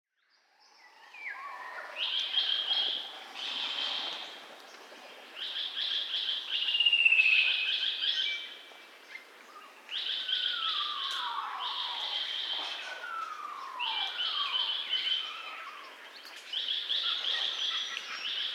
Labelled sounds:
Australian Logrunner (Orthonyx temminckii)
- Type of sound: song
- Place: Enfield State Forest, New South Wales, Australia
- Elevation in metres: 1100
- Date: 2020-06-26 07:00